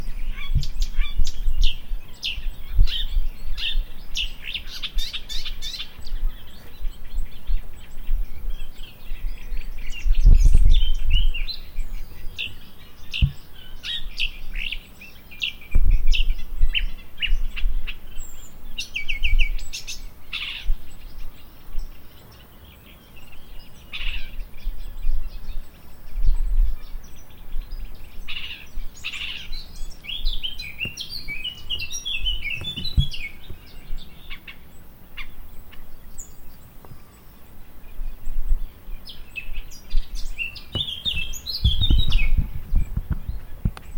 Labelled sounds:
Marsh Warbler (Acrocephalus palustris)
- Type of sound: song
- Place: Werra-Meißner-Kreis (near Sontra), Kassel, Hesse, Germany
- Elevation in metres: 240
- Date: 2014-07-11 11:00